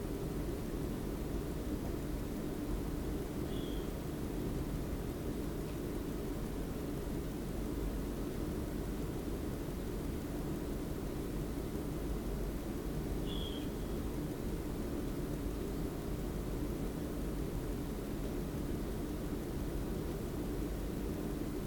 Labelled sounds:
Dunlin (Calidris alpina)
- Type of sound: flight call
- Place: Uppsala, Uppsala, Uppsala län, Sweden
- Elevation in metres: 30
- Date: 2022-06-23 01:02